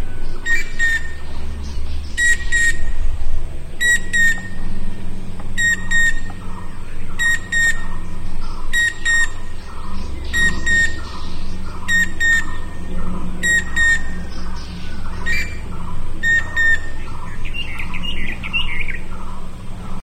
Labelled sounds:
Chestnut-winged Cuckoo (Clamator coromandus)
- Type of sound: song